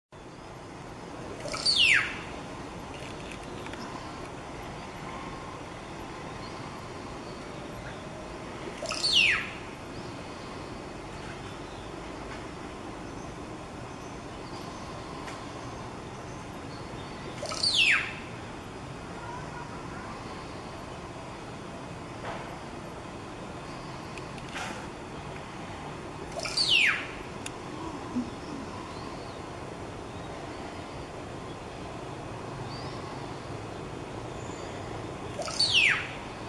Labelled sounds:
Russet-backed Oropendola (Psarocolius angustifrons)
- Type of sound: song
- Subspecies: angustifrons
- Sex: male
- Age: juvenile
- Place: Leticia, Leticia, Amazonas, Colombia
- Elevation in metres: 80
- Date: 2019-11-05 11:00
- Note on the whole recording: Se encontró un pequeño grupo de aves de esta especie, forrajeando en el jardín de la estación experimental de primates de Leticia - FIDIC; en la zona urbana de la ciudad de Leticia, Amazonas